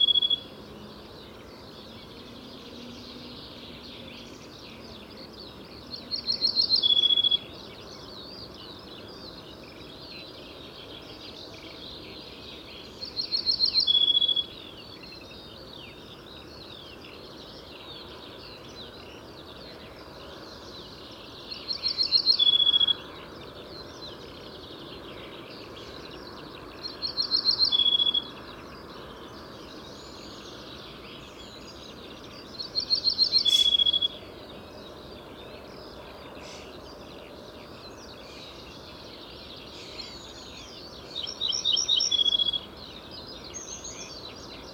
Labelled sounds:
Ortolan Bunting (Emberiza hortulana)
- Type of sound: song